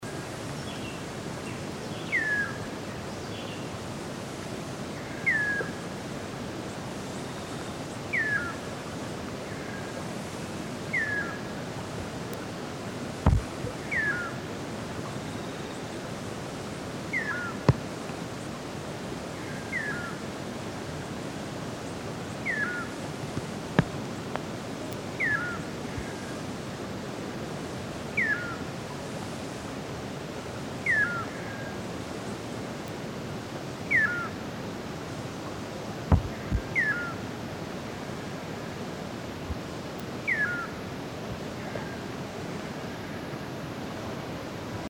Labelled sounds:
Chestnut-crowned Antpitta (Grallaria ruficapilla)
- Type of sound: call, double-noted call
- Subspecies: ruficapilla
- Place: Carchi: Loma Laurel, Ecuador
- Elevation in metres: 2350
- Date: 1997-08-12 18:00